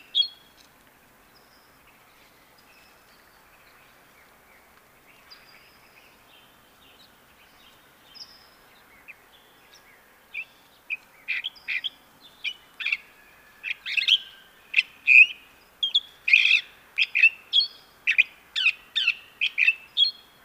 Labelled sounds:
California Thrasher (Toxostoma redivivum)
- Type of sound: song